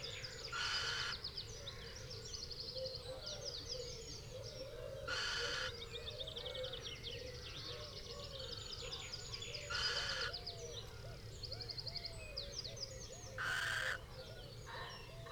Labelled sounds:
Little Owl (Athene noctua)
- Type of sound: call